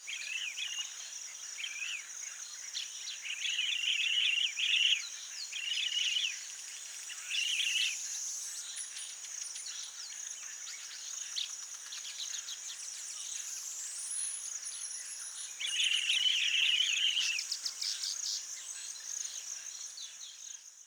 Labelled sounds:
White-throated Bee-eater (Merops albicollis)
- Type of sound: call
- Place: Wulki Farm, Careysburg, Montserrado, Liberia
- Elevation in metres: 30
- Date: 2018-05-06 07:30
- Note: 3-4 birds calling while perched on a wire